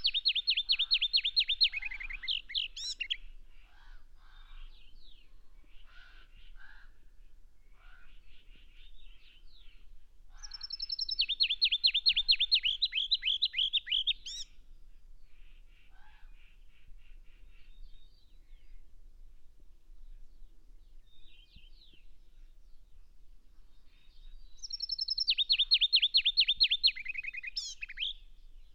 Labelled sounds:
Taiga Flycatcher (Ficedula albicilla)
- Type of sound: song